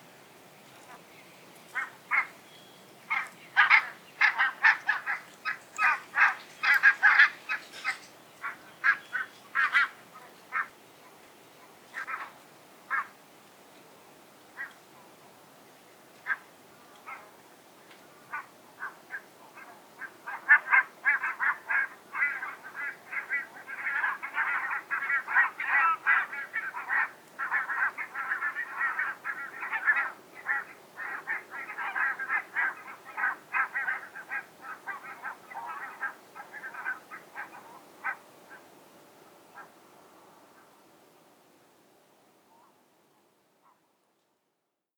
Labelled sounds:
Barnacle Goose (Branta leucopsis)
- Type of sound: flight call